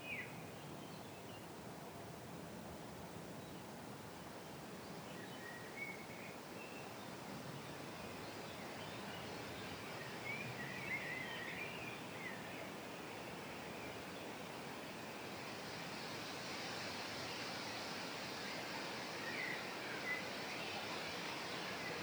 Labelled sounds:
Common Blackbird (Turdus merula)
- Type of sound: song